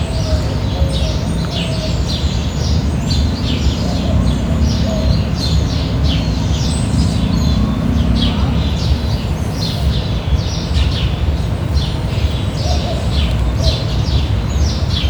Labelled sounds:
White-winged Dove (Zenaida asiatica)
- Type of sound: song